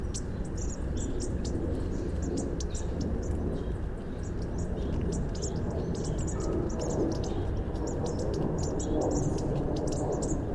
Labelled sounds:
American Bushtit (Psaltriparus minimus)
- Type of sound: call
- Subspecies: iulus
- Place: Mx, Distrito Federal, Lomas de Bezares, Calle Colina, Mexico
- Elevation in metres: 2400
- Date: 2016-09-25 08:30
- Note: WILDTRONICS MONO AMPLIFIED DR 05